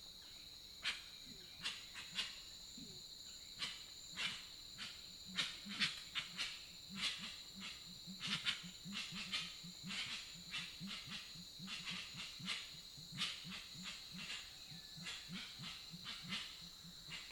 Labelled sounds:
Grey-winged Trumpeter (Psophia crepitans)